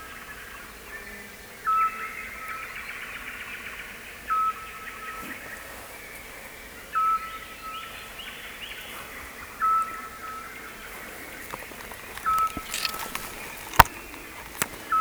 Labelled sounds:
Eurasian Scops Owl (Otus scops)
- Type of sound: song